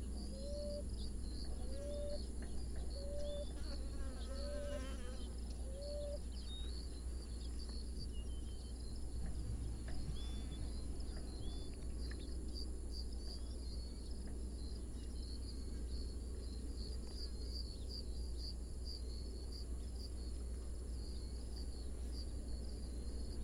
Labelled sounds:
Common Ground Dove (Columbina passerina)
- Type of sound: song